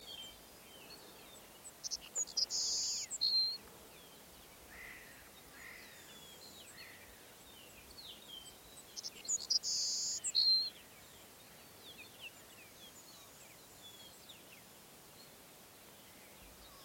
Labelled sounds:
Savannah Sparrow (Passerculus sandwichensis)
- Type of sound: song
- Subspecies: wetmorei
- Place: Todos Santos Cuchumatán, Huehuetenango, Guatemala
- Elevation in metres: 3700
- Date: 2016-06-05 05:30
- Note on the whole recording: Voucher recording for: Eisermann, K., C. Avendaño & E. Matías (2017) Nesting evidence, density and vocalisations in a resident population of Savannah Sparrow Passerculus sandwichensis wetmorei in Guatemala. Bulletin of the British Ornithologists' Club 137: 37-45. Original full-length recording with sample rate 96 kHz available from the author